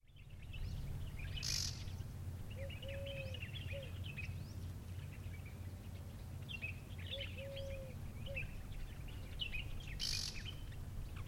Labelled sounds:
Bay-backed Shrike (Lanius vittatus)
- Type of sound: call
- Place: Lulu Island, Abu Dhabi, United Arab Emirates
- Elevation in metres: 0
- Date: 2016-12-01 10:30
- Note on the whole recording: Calls from a vagrant first-winter bird in a lush, vegetated garden where it was apparently holding territory. Throughout almost 45 mins of observation, it gave short bursts of calls like this just three times. This species is a rare migrant to the UAE and is especially rare in autumn / winter and from the Gulf Coast